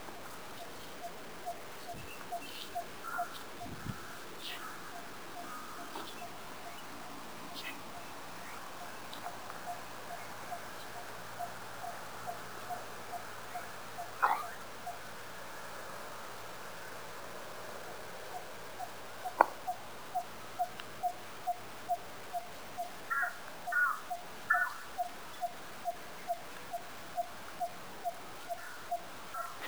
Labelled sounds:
Coppersmith Barbet (Psilopogon haemacephalus)
- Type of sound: song
- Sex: male
- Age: adult
- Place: English Garden (near Bangkok), Prawet, Krung Thep Maha Nakhon, Thailand
- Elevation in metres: 0
- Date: 2024-01-12 12:00